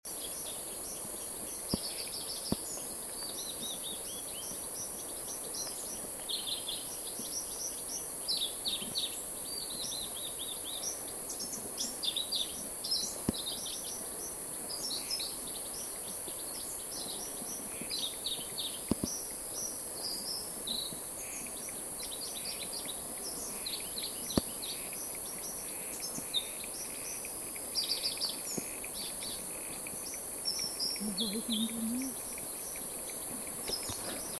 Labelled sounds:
White-bellied Crested Flycatcher (Elminia albiventris)
- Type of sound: call
- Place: Mubwindi trail, Ruhija, Bwindi Impenetrable Forest, Uganda
- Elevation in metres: 2200
- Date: 2012-06-02 11:00
- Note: Seen down in the swamp